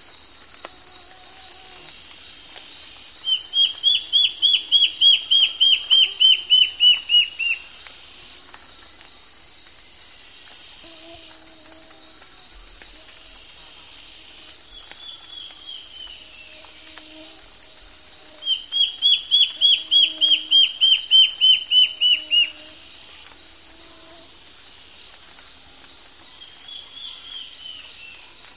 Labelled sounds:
Black-faced Antbird (Myrmoborus myotherinus)
- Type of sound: Song